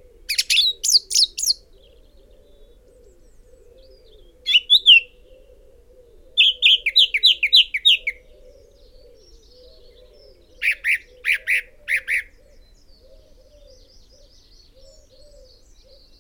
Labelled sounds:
Song Thrush (Turdus philomelos)
- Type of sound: song